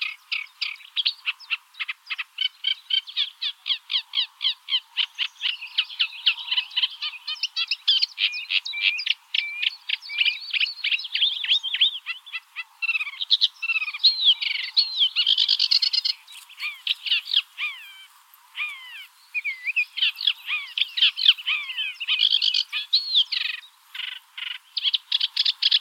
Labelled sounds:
Eurasian Reed Warbler (Acrocephalus scirpaceus)
- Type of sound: song